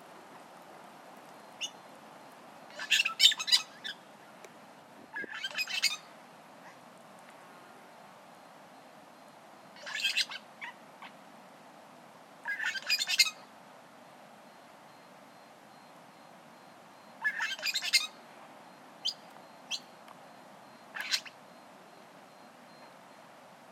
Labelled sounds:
Gurney's Sugarbird (Promerops gurneyi)
- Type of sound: call